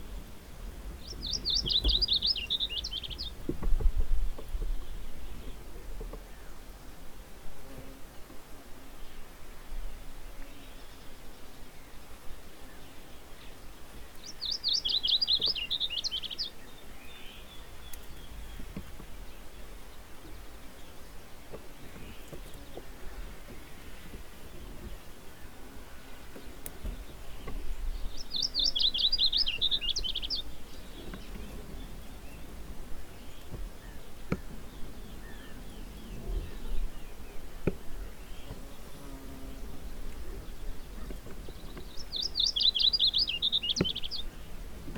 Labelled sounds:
Southern Yellowthroat (Geothlypis velata)
- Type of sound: song
- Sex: male
- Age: adult
- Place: Victoria, Entre Ríos, Argentina
- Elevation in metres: 10
- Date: 2022-10-16 11:56
- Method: in the hand
- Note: Vocalizando en pastizales de 2mt de altura. Singing in pastures of 2mt high in the vicinity of Laguna el Embudo - Delta del Paraná